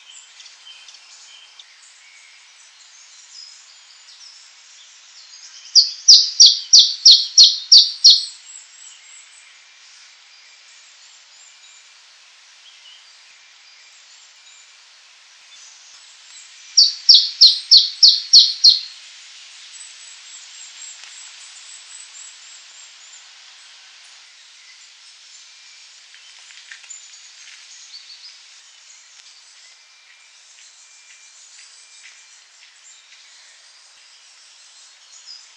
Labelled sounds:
Iberian Chiffchaff (Phylloscopus ibericus)
- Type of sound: song